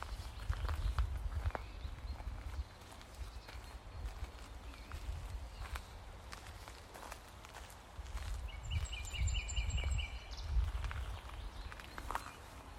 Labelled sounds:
Common Nightingale (Luscinia megarhynchos)